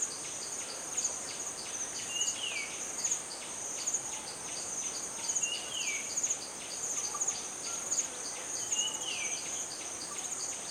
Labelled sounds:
Puff-throated Babbler (Pellorneum ruficeps)
- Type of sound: call